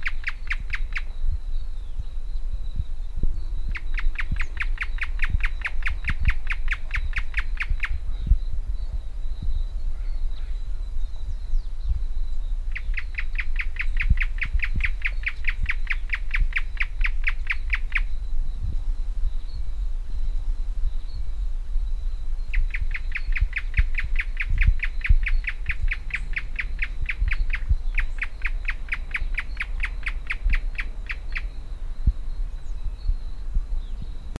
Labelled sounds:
Serra Antwren (Formicivora serrana)
- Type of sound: song